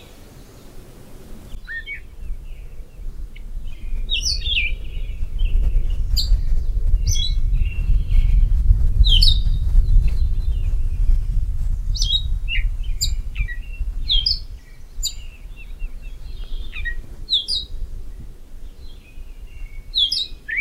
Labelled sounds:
Grey Catbird (Dumetella carolinensis)
- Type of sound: song